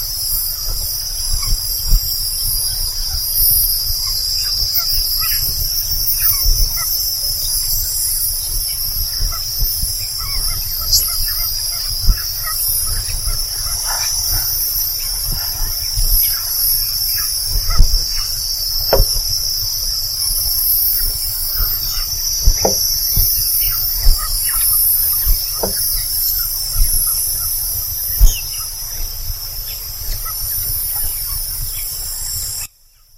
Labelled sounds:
Bronze-winged Courser (Rhinoptilus chalcopterus)
- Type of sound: call